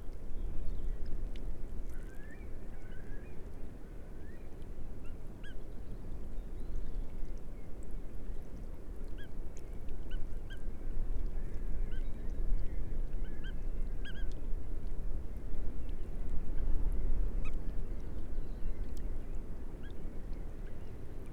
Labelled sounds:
Common Redshank (Tringa totanus)